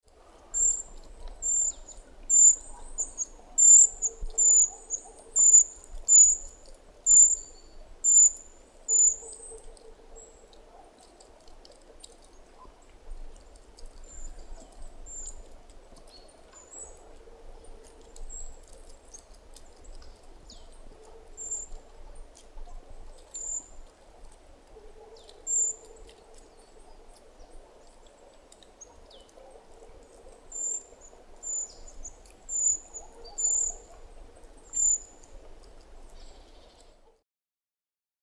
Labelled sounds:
Eurasian Treecreeper (Certhia familiaris)
- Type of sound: call
- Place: Gmina Iłowo-Osada (near Iłowo-Osada), Działdowo County, Warmian-Masurian Voivodeship, Poland
- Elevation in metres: 160
- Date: 2016-12-21 09:30